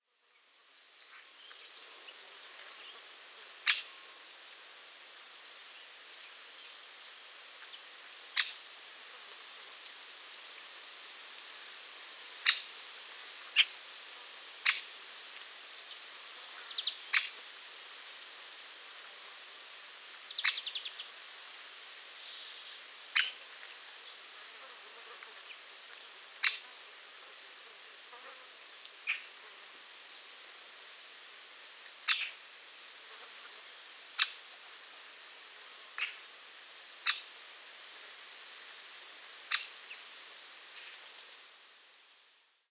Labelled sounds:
Syrian Woodpecker (Dendrocopos syriacus)
- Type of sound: call
- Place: Tiszaroff, Tiszafüred District, Jász-Nagykun-Szolnok, Hungary
- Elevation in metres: 90
- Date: 2021-07-04 7:40